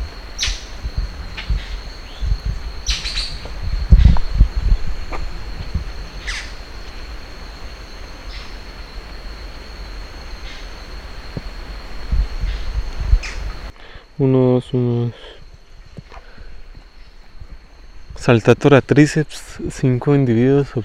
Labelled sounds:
Black-headed Saltator (Saltator atriceps)
- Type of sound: call